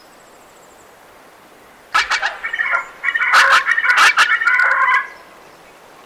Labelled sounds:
White Eared Pheasant (Crossoptilon crossoptilon)
- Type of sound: call
- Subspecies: lichiangense
- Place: Mengbi Shan, Maerkang-Balangshan highway, Sichuan, China
- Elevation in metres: 4100
- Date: 2015-06-03 15:30